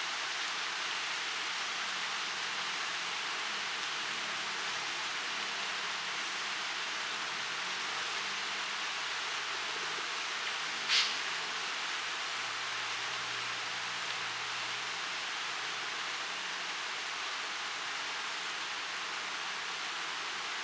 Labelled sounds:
Black-winged Cuckooshrike (Lalage melaschistos)
- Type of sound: song